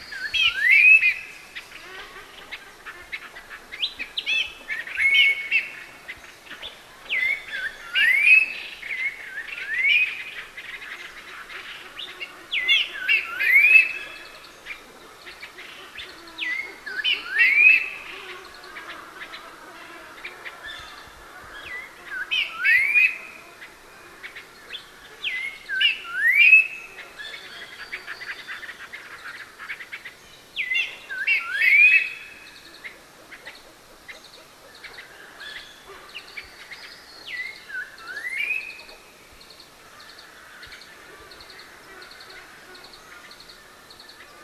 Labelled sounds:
Tanzanian Illadopsis (Illadopsis distans)